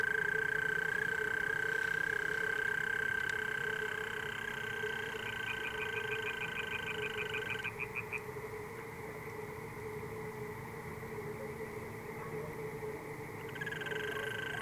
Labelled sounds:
European mole cricket (Gryllotalpa gryllotalpa)
- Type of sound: calling song
- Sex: male
- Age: adult
- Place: Szabolcs and surroundings, Hungary
- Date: 2008-04-28 21:31